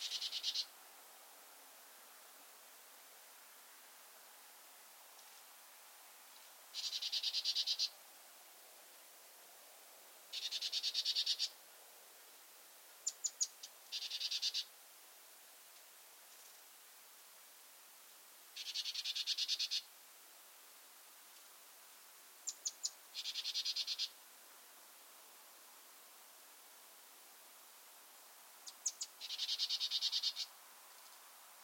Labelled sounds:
Black-tailed Gnatcatcher (Polioptila melanura)
- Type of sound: song